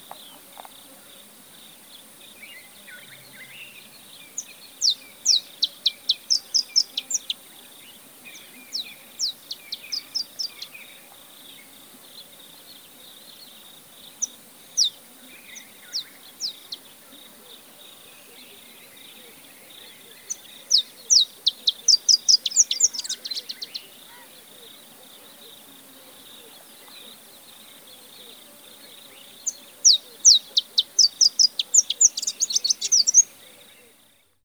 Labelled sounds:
Marico Sunbird (Cinnyris mariquensis)
- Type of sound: song